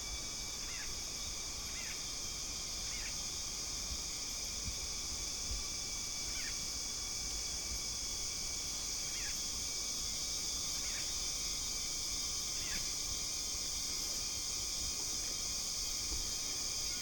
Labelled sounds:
Barred Cuckooshrike (Coracina lineata)